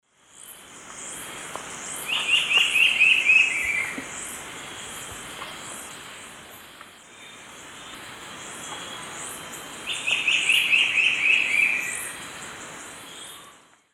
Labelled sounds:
Brown-billed Scythebill (Campylorhamphus pusillus)
- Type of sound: song, call
- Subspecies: pusillus
- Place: Napo: Volcán Sumaco, Ecuador
- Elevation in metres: 1700
- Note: Moore et al. 2013: Bird Sounds of Ecuador DVD At dusk. Interval shortened